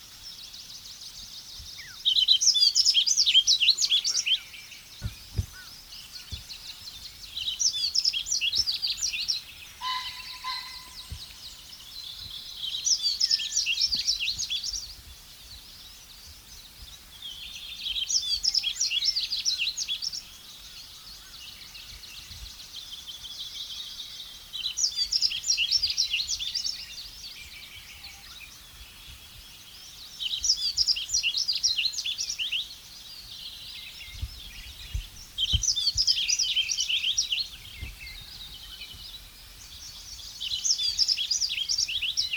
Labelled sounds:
Yellow-throated Bunting (Emberiza elegans)
- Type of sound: song